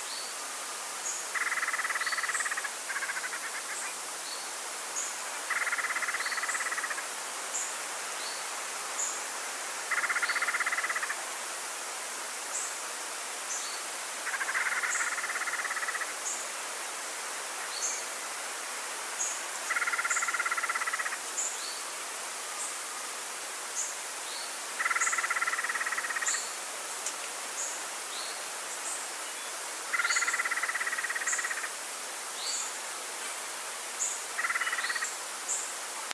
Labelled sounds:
Bolivian Slaty Antshrike (Thamnophilus sticturus)
- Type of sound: call